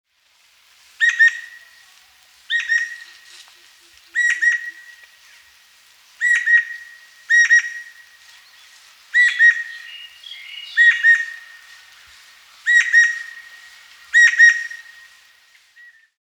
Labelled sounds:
Greater Necklaced Laughingthrush (Pterorhinus pectoralis)
- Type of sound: call
- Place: Kaeng Krachan, Thailand
- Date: 2002-02-19